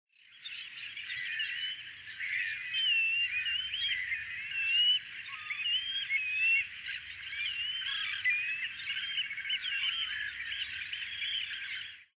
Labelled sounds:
Grey Plover (Pluvialis squatarola)
- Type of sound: call
- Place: Nummer Een, Zeeland, Netherlands
- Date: 2009-05-09 08:00